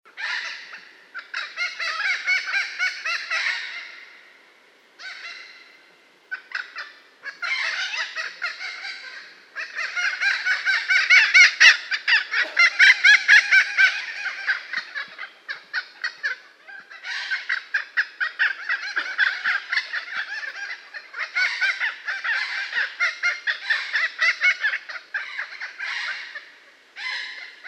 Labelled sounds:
Thick-billed Parrot (Rhynchopsitta pachyrhyncha)
- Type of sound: call
- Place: Cerro Cinco Millas, near Madera, Chihuahua, Mexico
- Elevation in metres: 2600
- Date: 2013-08-10 10:13
- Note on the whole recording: calls of birds at a colony